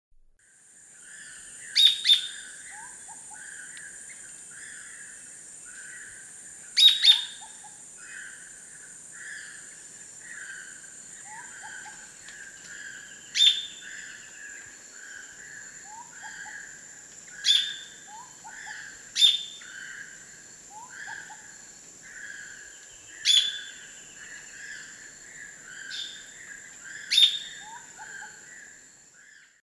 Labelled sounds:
Zeledon's Antbird (Percnostola zeledoni)
- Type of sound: call
- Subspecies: berlepschi
- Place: Esmeraldas: Playa de Oro, village and vicinity, Río Santiago, Ecuador
- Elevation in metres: 70
- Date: 1997-11-27